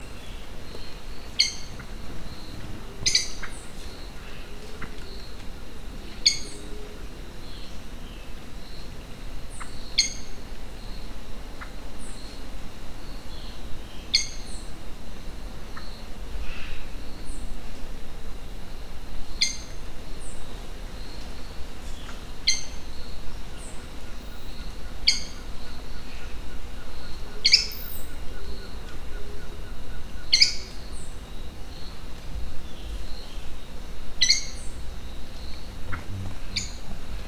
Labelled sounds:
White-bellied Tody-Tyrant (Hemitriccus griseipectus)
- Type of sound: song
- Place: Cachuela Esperanza, Beni, BO, Bolivia
- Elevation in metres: 150
- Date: 2005-07-10 07:30
- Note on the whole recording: Habitat: Forest edge. Weather: Overcast, humid. Perch height: 12m. Distance to observer: 15m. Id-ed by: Sight. Sex of main vocalizer: ?. Number vocalizing: 1